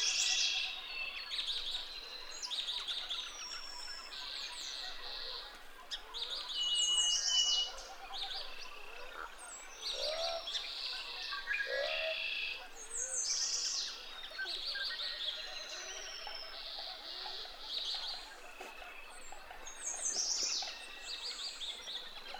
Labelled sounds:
Harris's Sparrow (Zonotrichia querula)